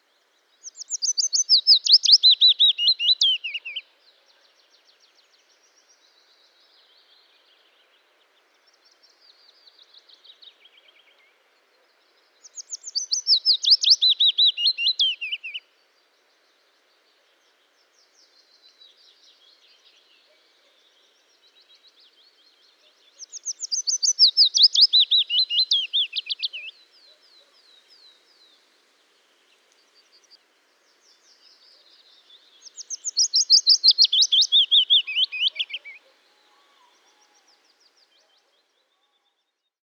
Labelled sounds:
Willow Warbler (Phylloscopus trochilus)
- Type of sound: song